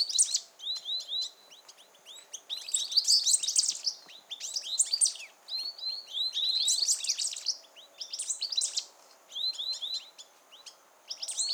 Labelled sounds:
Plumbeous Euphonia (Euphonia plumbea)